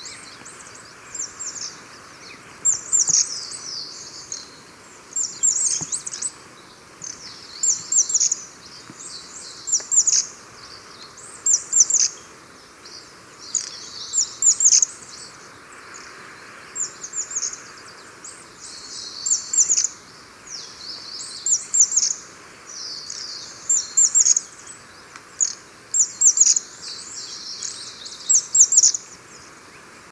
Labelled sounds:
Black-capped Tyrannulet (Phyllomyias nigrocapillus)
- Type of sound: song